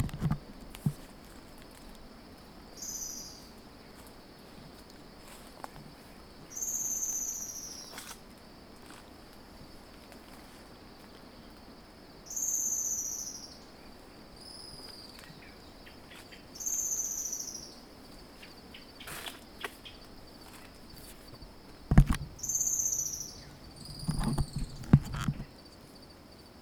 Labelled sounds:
Melanesian Thicketbird (Cincloramphus whitneyi)